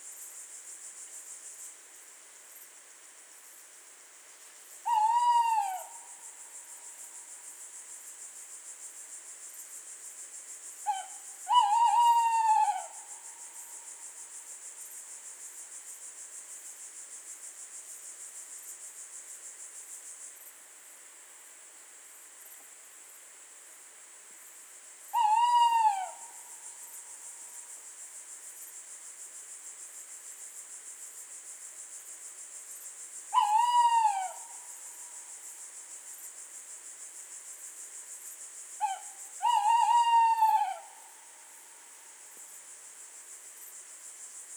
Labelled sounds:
Tawny Owl (Strix aluco)